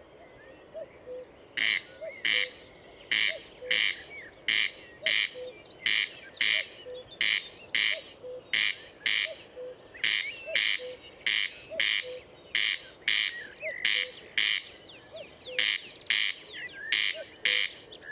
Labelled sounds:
Corn Crake (Crex crex)
- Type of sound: song